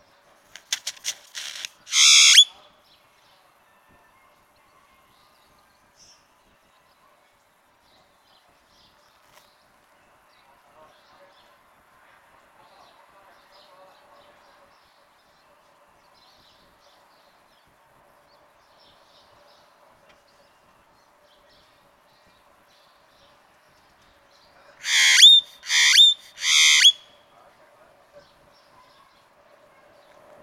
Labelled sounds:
Great-tailed Grackle (Quiscalus mexicanus)
- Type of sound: song